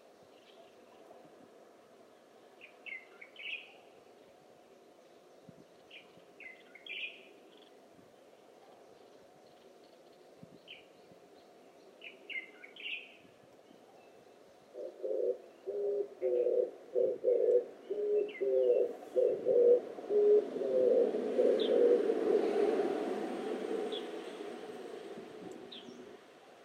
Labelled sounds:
Oriental Turtle Dove (Streptopelia orientalis)
- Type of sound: song